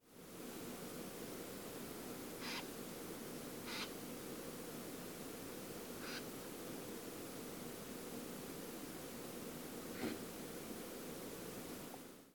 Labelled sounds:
Common Snipe (Gallinago gallinago)
- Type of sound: nocturnal flight call
- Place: Great Britain (near Dunblane), Stirling, Scotland, United Kingdom
- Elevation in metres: 70
- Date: 2020-10-06 03:06